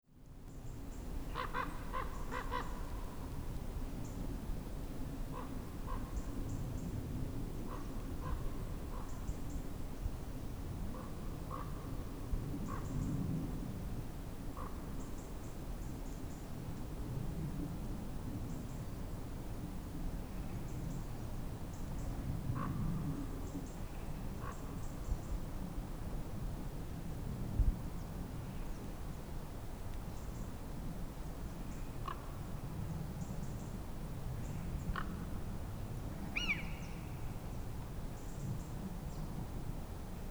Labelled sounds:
Northern Raven (Corvus corax)
- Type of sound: call, flight call
- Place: Naturpark Stromberg-Heuchelberg, Baden-Württemberg, Germany
- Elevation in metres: 380
- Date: 2015-11-29